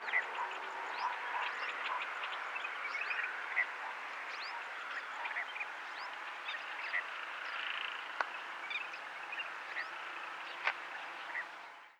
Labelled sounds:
Chestnut-bellied Sandgrouse (Pterocles exustus)
- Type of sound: flight call
- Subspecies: hindustan
- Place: Minab, Hormozgan Province, Iran
- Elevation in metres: 30
- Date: 2019-12-03 15:30
- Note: High-pass (1500Hz, 12dB) and low-passed (3000Hz, 12dB) filtered